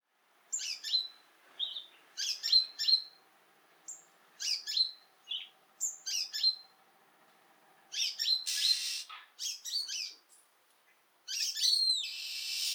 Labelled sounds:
Brown-throated Sunbird (Anthreptes malacensis)
- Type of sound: call
- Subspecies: malacensis
- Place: Ban Vatnak, Vientiane Prefecture, Laos
- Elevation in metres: 180
- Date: 2023-07-31 14:00
- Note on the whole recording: Excited calls by 2 birds (pair?) while feeding